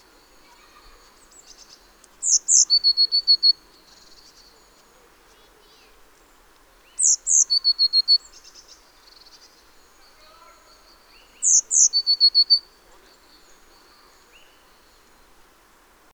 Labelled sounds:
Eurasian Blue Tit (Cyanistes caeruleus)
- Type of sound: song